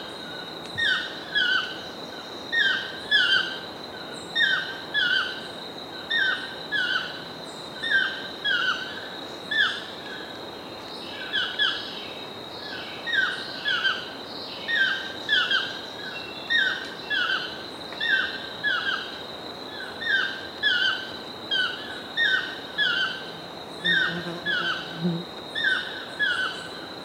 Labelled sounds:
Yellow-throated Toucan (Ramphastos ambiguus)
- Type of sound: song